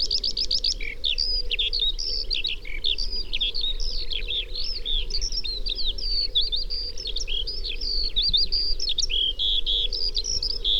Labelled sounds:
Eurasian Skylark (Alauda arvensis)
- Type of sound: song